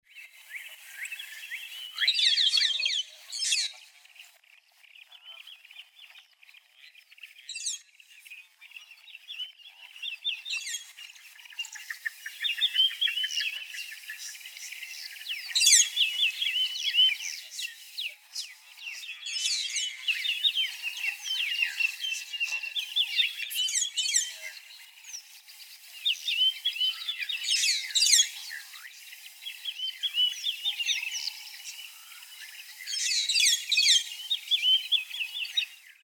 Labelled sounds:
White-headed Buffalo Weaver (Dinemellia dinemelli)
- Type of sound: call
- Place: Tarangire National Park, Manyara, Tanzania
- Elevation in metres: 1200
- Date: 2011-11-11 06:48
- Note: Habitat: dry woodland